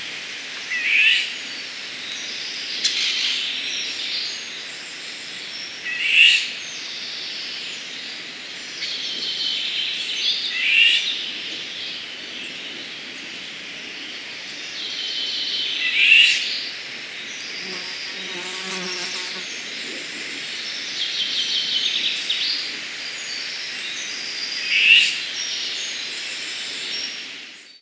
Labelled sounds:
Eurasian Golden Oriole (Oriolus oriolus)
- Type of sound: call